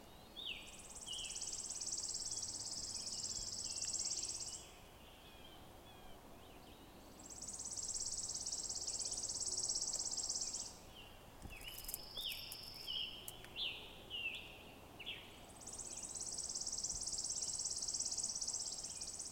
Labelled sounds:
Chipping Sparrow (Spizella passerina)
- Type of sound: song
- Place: Overlook Trail, Cacapon State Park, West Virginia, United States
- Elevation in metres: 600
- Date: 2013-06-22 08:30
- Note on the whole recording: Countersinging males in a stand of evergreens within extensive open-canopy mixed forest